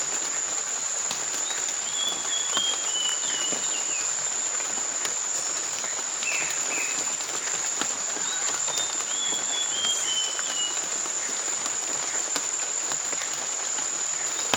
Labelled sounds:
Blue-black Grosbeak (Cyanoloxia cyanoides)
- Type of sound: song
- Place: Cana, Darien Province, Panama
- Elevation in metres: 850
- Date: 2019-05-04 09:52
- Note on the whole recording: Singing in the rain